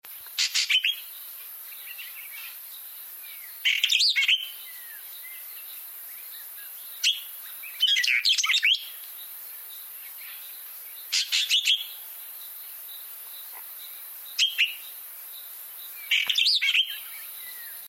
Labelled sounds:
Black-bellied Starling (Notopholia corusca)
- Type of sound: call
- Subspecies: corusca
- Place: Mkuze Game Reserve, South Africa
- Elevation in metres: 200
- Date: 2010-01-03 10:59